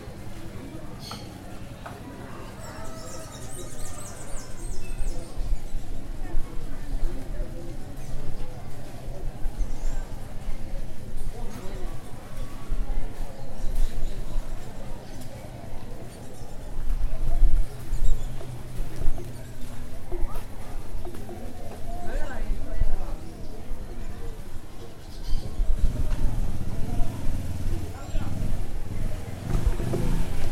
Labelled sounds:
Blue-grey Tanager (Thraupis episcopus)
- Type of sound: song